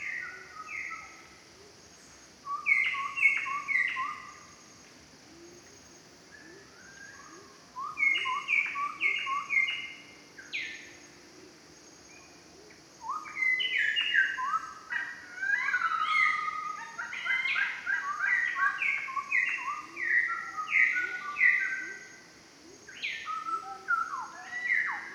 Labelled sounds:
Rusty Pitohui (Pseudorectes ferrugineus)
- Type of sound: song
- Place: Kota Waisai, Kabupaten Raja Ampat, Papua Barat, Indonesia
- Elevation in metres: 30
- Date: 2019-08-27 08:00